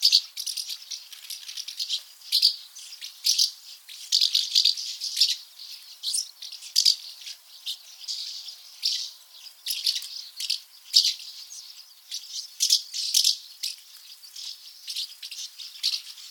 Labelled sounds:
Common House Martin (Delichon urbicum)